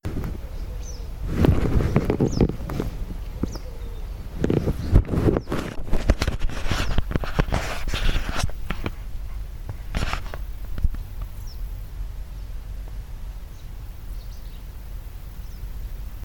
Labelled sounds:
Western Yellow Wagtail (Motacilla flava)
- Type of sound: flight call
- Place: Great Britain (near Titchfield), Hampshire, England, United Kingdom
- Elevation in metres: 0
- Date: 2020-08-23 08:30
- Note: Yellow Wagtail flying south. This one sounds more "raspy"? than the others I heard. Recorder was set up (attached to camera bag) at 0628 and turned off at 1121, recording throughout the birding session and picked up anything within range - this flew over at around 2.04h in (so c.0830). Currently using an Olympus LS-P4 with no external/additional microphone yet. Seen briefly in bins, flying away from me